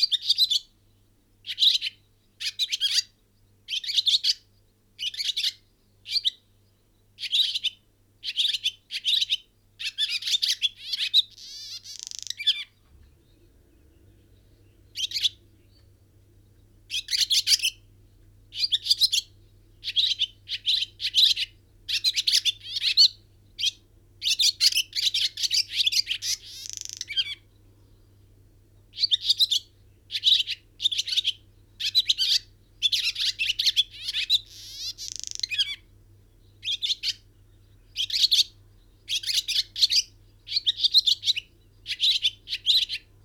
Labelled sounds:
Barn Swallow (Hirundo rustica)
- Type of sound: song